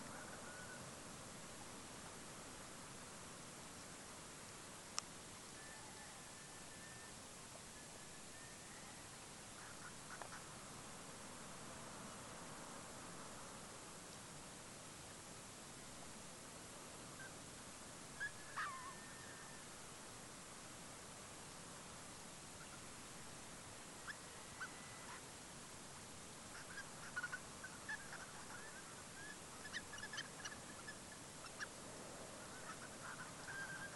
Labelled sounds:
Eurasian Whimbrel (Numenius phaeopus)
- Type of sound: chatter